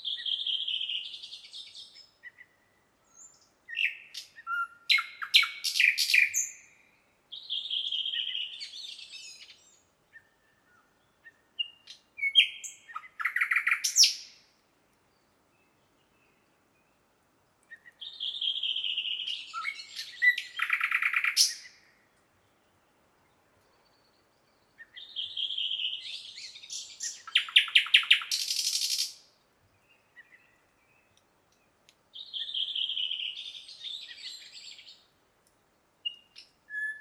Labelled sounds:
Thrush Nightingale (Luscinia luscinia)
- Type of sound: song